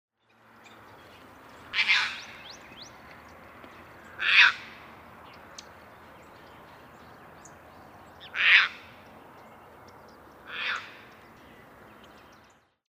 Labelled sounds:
Caspian Tern (Hydroprogne caspia)
- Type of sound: flight call
- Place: Estero Llano Grande SP, Weslaco, Hidalgo County, Texas, United States
- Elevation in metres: 20
- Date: 2017-12-17 10:22